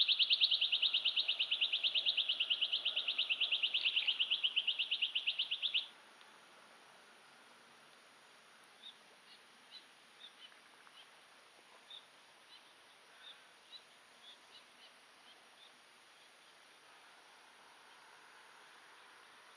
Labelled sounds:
Western Rock Nuthatch (Sitta neumayer)